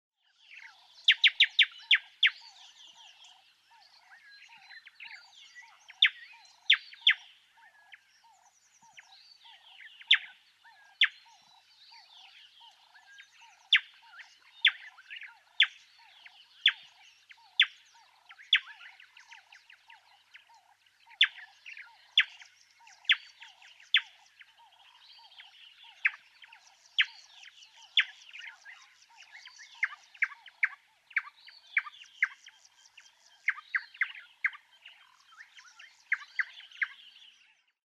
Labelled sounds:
Grey Wren-Warbler (Calamonastes simplex)
- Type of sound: song
- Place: South of Yabello, Ethiopia
- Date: 2015-12-15 7:00